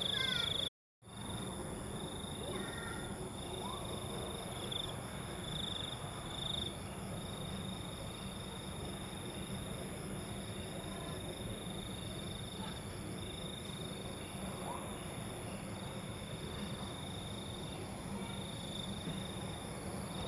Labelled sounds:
Sunda Scops Owl (Otus lempiji)
- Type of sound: song